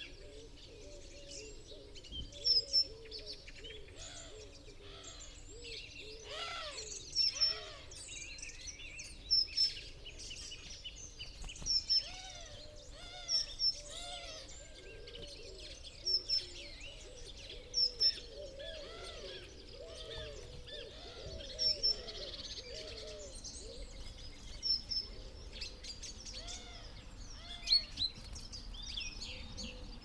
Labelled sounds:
Great Tit (Parus major)
- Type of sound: call